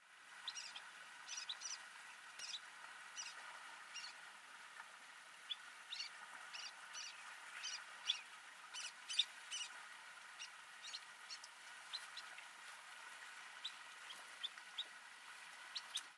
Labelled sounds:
Little Tern (Sternula albifrons)
- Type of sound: call
- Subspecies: guineae
- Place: Lagunes de Palmarin, Fatick, Senegal
- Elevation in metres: 0
- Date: 2015-11-27 17:00
- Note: A few birds calling while feeding on a lagoon. Same birds as XC292991. Presumably resident ssp. guineae